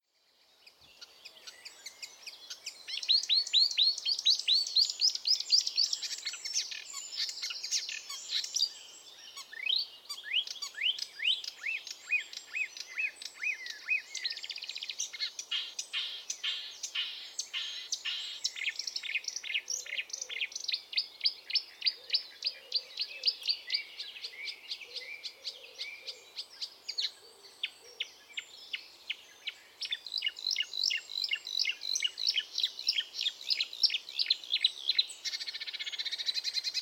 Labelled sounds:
Marsh Warbler (Acrocephalus palustris)
- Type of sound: song
- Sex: male
- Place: Zeewolde, Zeewolde, Flevoland, Netherlands
- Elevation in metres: 0
- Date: 2020-05-21 07:30